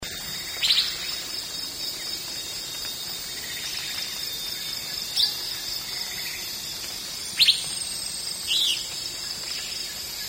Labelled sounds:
Blue-winged Leafbird (Chloropsis moluccensis)
- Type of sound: call
- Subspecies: moluccensis
- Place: Johor, Panti Forest Reserve, Bunker Trail, Malaysia
- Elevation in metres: 32
- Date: 2010-10-26 06:51
- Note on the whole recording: Calls or subsong, single bird while foraging